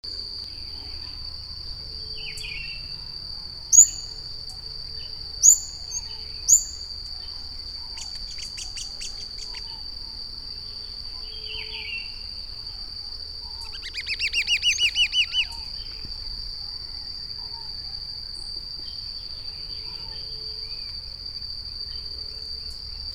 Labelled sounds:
Yellow-olive Flatbill (Tolmomyias sulphurescens)
- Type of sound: song
- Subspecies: pallescens
- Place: Pirapora, MG. Córrego dos Ovos, Brazil
- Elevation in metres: 500
- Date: 2002-02-12 07:14